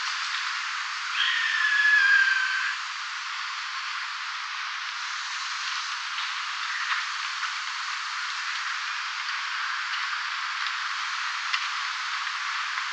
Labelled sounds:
Black Sparrowhawk (Accipiter melanoleucus)
- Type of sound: call